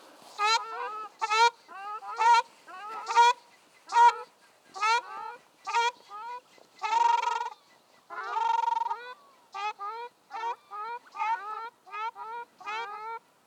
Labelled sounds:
Ruddy Shelduck (Tadorna ferruginea)
- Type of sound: call
- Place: Verkhniy Torey, Dzhidinsky District, Buryatiya Republits, Russian Federation
- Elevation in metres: 900
- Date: 2019-05-29 18:00